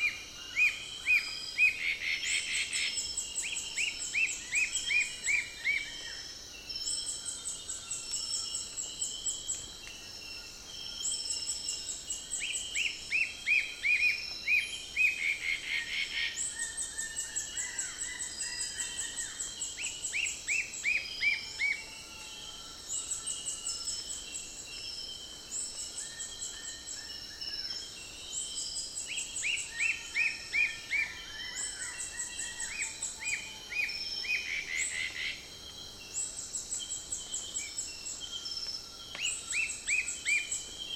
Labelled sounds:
Pearly Antshrike (Megastictus margaritatus)